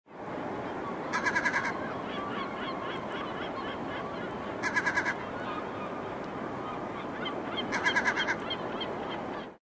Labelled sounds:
Yellow-legged Gull (Larus michahellis)
- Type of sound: song
- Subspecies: atlantis
- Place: Montaña Clara, Lanzarote, Las Palmas, Canary Islands, Spain
- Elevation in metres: 200
- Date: 2020-01-22 06:00